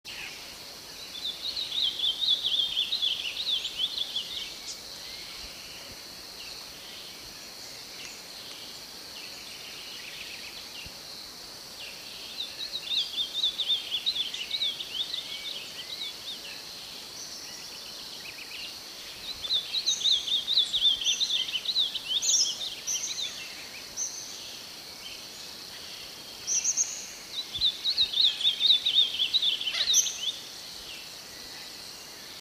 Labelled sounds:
Ultramarine Grosbeak (Cyanoloxia brissonii)
- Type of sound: song
- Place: Brazil Juiz de Fora, Minas Gerais, Brazil
- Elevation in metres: 700
- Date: 2012-02-11 08:00